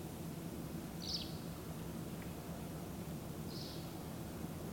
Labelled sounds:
Eurasian Skylark (Alauda arvensis)
- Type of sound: flight call, nocturnal flight call
- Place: Münster, Münster, Nordrhein-Westfalen, Germany
- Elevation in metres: 60
- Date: 2019-10-24 23:00